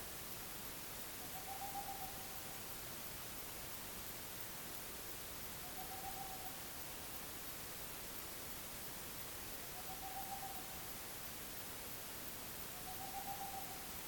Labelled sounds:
Boreal Owl (Aegolius funereus)